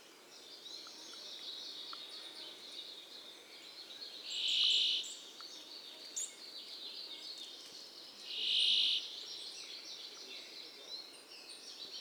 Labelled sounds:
Brambling (Fringilla montifringilla)